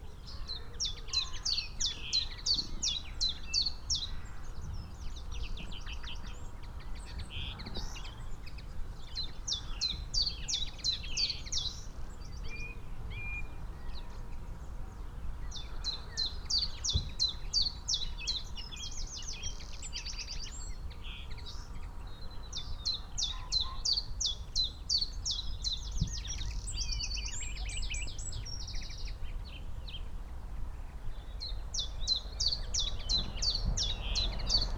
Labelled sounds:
Common Chiffchaff (Phylloscopus collybita)
- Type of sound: song